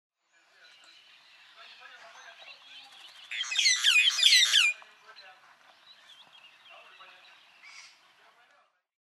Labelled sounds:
White-headed Buffalo Weaver (Dinemellia dinemelli)
- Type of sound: call
- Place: Tarangire National Park, Manyara, Tanzania
- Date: 2019-10-29 08:30